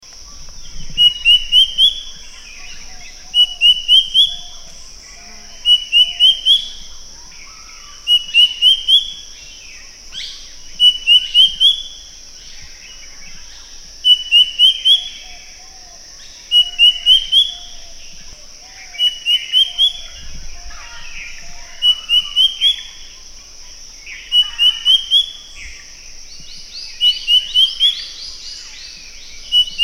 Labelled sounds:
Fork-tailed Drongo-Cuckoo (Surniculus dicruroides)
- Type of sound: song
- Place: Dhikala Corbett Nationla Park, India
- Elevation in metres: 412
- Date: 2016-06-12 08:00